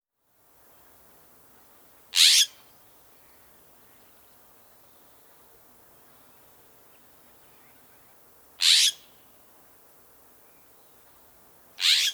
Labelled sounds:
California Scrub Jay (Aphelocoma californica)
- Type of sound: call
- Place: Nate Harrison Grade, Palomar Mnt, San Diego County, California, United States
- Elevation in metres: 750
- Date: 2023-06-24 07:37